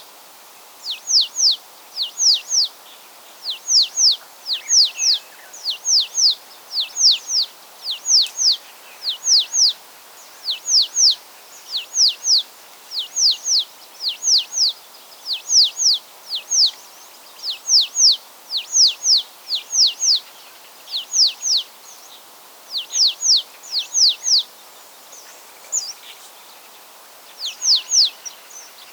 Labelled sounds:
Chinese Penduline Tit (Remiz consobrinus)
- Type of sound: song